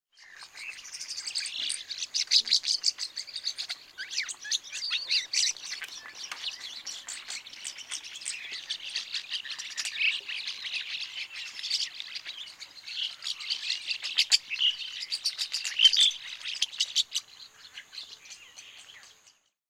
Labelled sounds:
Rosy Starling (Pastor roseus)
- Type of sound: call
- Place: Keoladeo National Park, Bharatpur, Rajasthan, India
- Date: 2019-04-06 08:30
- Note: Calls of a large group